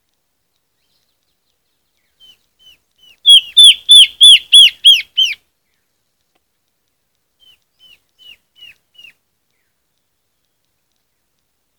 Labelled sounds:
Slender Antbird (Rhopornis ardesiacus)
- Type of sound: song
- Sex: female, male
- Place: Poções, Bahia, Brazil
- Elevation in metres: 1000
- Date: 2016-10-26 11:00